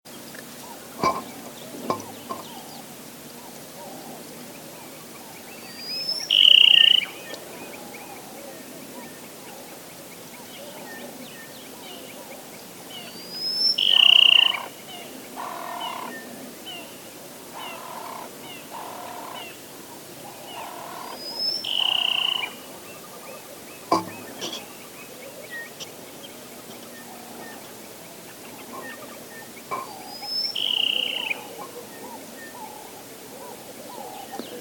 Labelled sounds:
African Rock Pipit (Anthus crenatus)
- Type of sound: song
- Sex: male
- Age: adult
- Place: Kloofeind, Bloemfontein, Free State, South Africa
- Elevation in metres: 1500
- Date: 2010-03-28 06:30